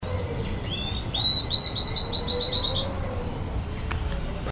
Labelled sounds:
Barred Becard (Pachyramphus versicolor)
- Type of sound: call
- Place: Parque Nacional Natural Chingaza, Cundinamarca, Colombia
- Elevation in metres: 3000
- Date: 2012-12-10 08:00